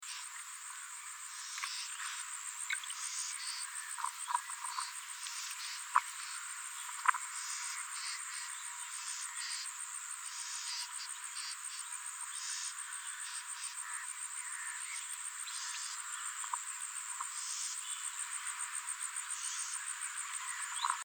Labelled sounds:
Paddyfield Warbler (Acrocephalus agricola)
- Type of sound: call
- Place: Navelim Wetlands, North Goa, Goa, India
- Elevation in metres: 10
- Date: 2014-12-18 09:00
- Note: Was the recording modified significantly? No. Habitat: Wetland Behavior: Call made while foraging